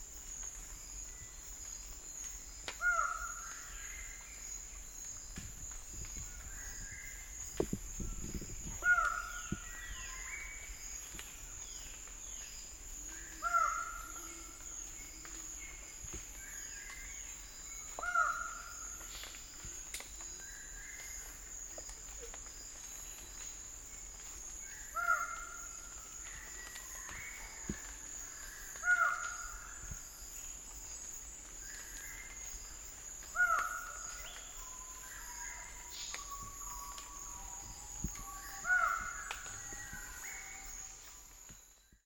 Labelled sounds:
Twelve-wired Bird-of-paradise (Seleucidis melanoleucus)
- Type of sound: call